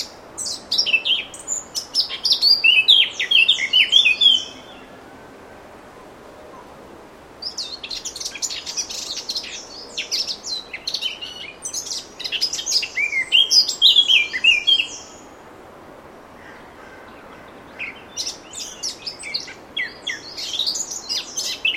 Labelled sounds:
Eurasian Blackcap (Sylvia atricapilla)
- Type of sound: song